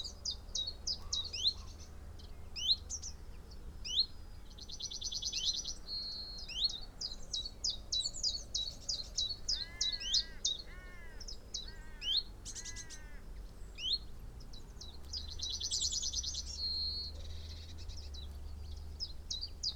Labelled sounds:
Common Chiffchaff (Phylloscopus collybita)